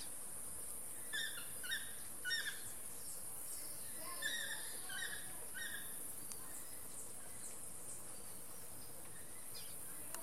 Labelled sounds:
Yellow-throated Toucan (Ramphastos ambiguus)
- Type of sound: song